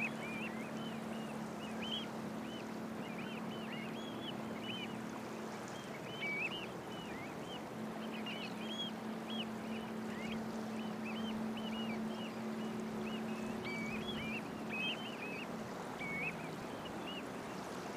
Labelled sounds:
Common Ringed Plover (Charadrius hiaticula)